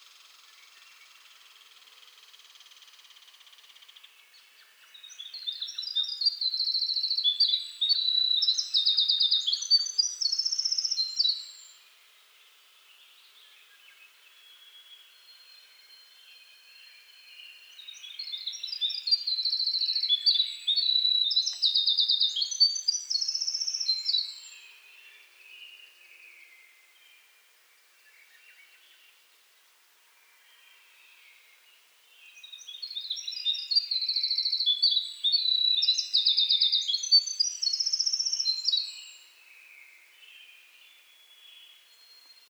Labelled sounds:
Winter Wren (Troglodytes hiemalis)
- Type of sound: song